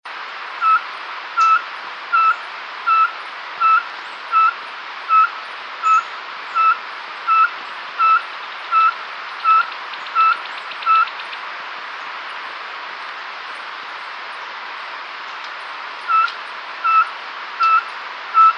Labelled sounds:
Yungas Pygmy Owl (Glaucidium bolivianum)
- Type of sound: song
- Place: Pillahuata Area, Manu Road, Peru
- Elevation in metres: 2550
- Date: 2003-05-14 07:15